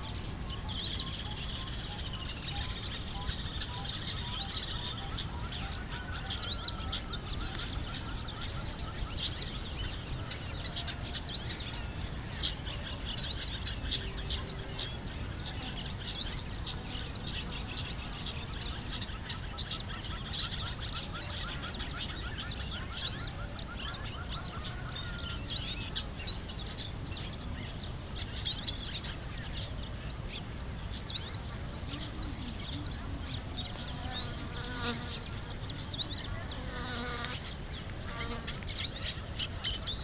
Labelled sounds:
Pygmy Sunbird (Hedydipna platura)